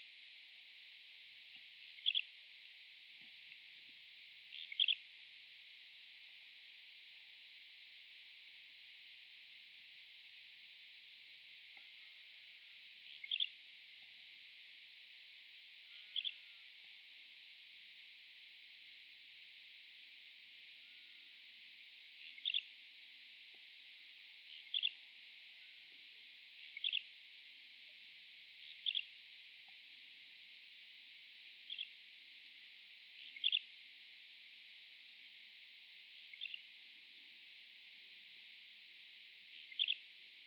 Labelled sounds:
Iberian Grey Shrike (Lanius meridionalis)